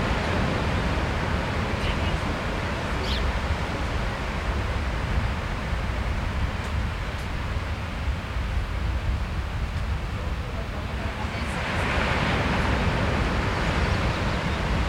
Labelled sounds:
Small Ground Finch (Geospiza fuliginosa)